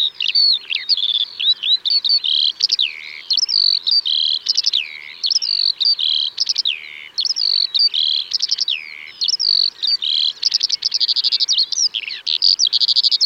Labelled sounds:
Eurasian Skylark (Alauda arvensis)
- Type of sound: song